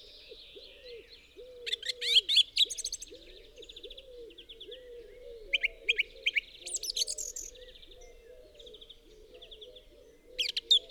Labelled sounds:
Song Thrush (Turdus philomelos)
- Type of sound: song